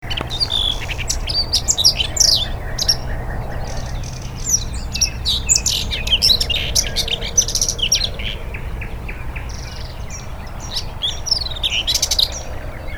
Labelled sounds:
Common Whitethroat (Curruca communis)
- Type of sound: song
- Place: Poretskiy rayon, Chuvashia, Russian Federation
- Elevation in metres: 80
- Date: 2016-05-17 03:30